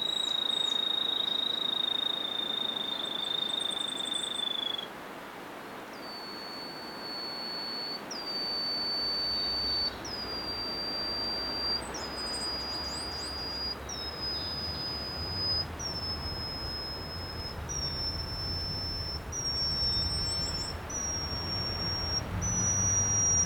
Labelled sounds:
Yellow-bellied Bush Warbler (Horornis acanthizoides)
- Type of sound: song